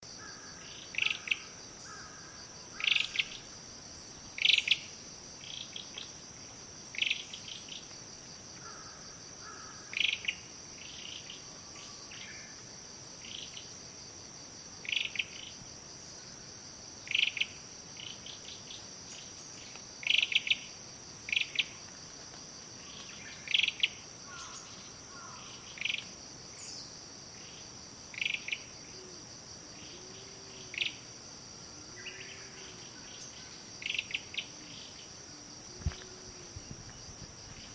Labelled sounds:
Okinawa Robin (Larvivora namiyei)
- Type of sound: call
- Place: Kunigami, Okinawa, Japan
- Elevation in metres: 200
- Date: 2014-10-26 09:00